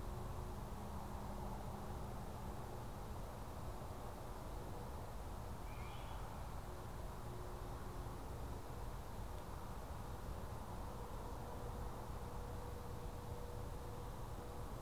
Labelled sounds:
Great Horned Owl (Bubo virginianus)